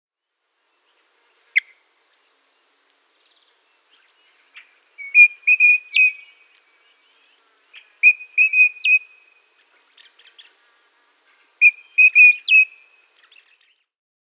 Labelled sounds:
Green Rosella (Platycercus caledonicus)
- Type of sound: call, song
- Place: Lune River, Huon Valley Council, Tasmania, Australia
- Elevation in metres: 50
- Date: 2020-11-17 07:30